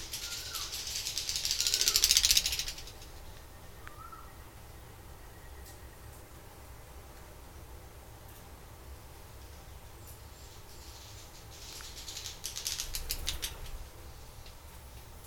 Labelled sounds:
Ameline Swiftlet (Aerodramus amelis)
- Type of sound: masl approx echo location